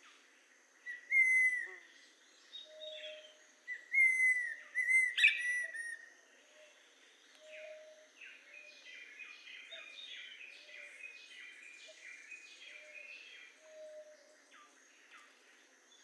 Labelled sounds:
Cinnamon Attila (Attila cinnamomeus)
- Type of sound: song